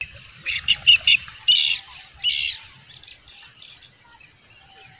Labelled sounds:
Shelley's Francolin (Scleroptila shelleyi)
- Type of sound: flight call
- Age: adult
- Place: Mandegee farm, oloitoktok, Kenya
- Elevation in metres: 1500
- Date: 2021-01-27 18:57
- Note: birds flushed